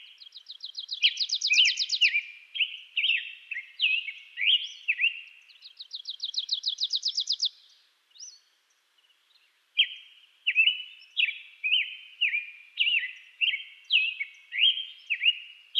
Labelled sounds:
Hepatic Tanager (Piranga hepatica)